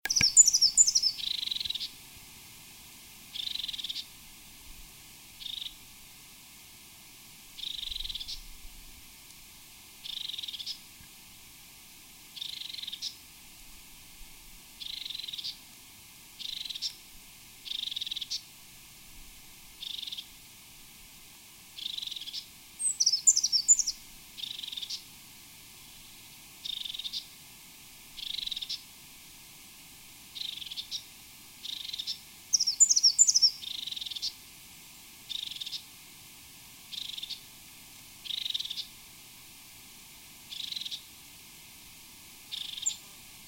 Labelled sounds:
African Blue Tit (Cyanistes teneriffae)
- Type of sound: call
- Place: Comarca Centro (near Artenara), Las Palmas, Canarias, Spain
- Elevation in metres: 1200
- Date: 2015-11-07 14:00